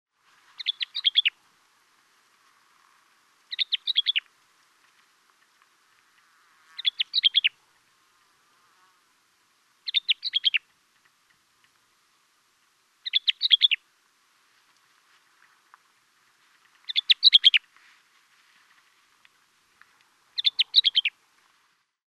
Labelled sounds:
Red Lark (Calendulauda burra)